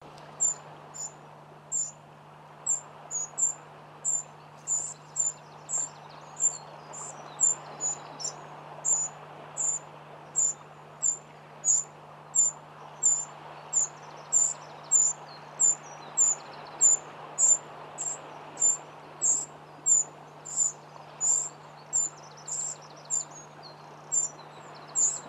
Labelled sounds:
Eurasian Wren (Troglodytes troglodytes)
- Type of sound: begging call, call
- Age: juvenile
- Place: Îles Chausey, Granville, Manche, Normandie, France
- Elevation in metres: 10
- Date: 2022-05-12 08:00